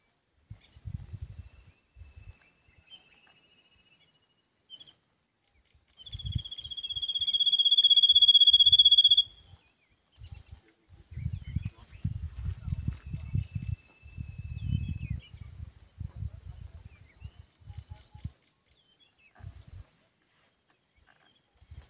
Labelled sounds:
Trilling Cisticola (Cisticola woosnami)